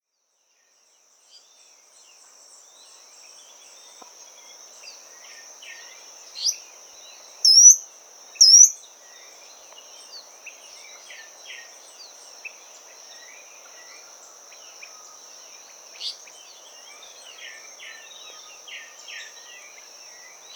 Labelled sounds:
Ochre-lored Flatbill (Tolmomyias flaviventris)
- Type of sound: song
- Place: Vereda la Victoria hacia Bello Horizonte, Tamara, Casanare, Colombia
- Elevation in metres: 550
- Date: 2015-03-25 06:35